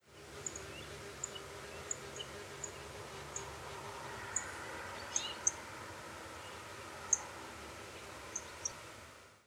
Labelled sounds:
Rustic Bunting (Emberiza rustica)
- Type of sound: call
- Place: Kåddis, Umeå, Västerbottens län, Sweden
- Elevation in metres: 60
- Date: 2022-08-25 06:00